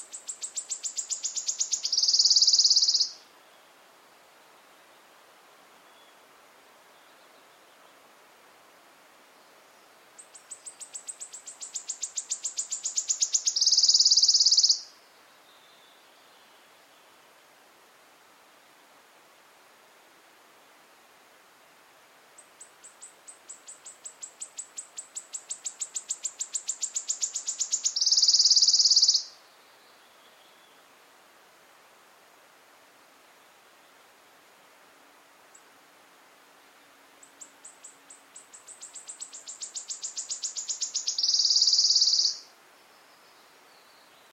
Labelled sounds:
Wood Warbler (Phylloscopus sibilatrix)
- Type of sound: song